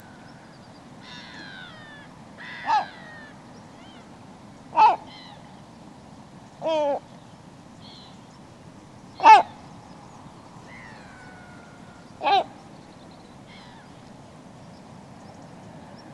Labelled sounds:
Great Black-backed Gull (Larus marinus)
- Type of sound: flight call
- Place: Ireland (near Ballyvoge), Cork, County Cork, Ireland
- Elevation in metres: 50
- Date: 2021-09-10 07:30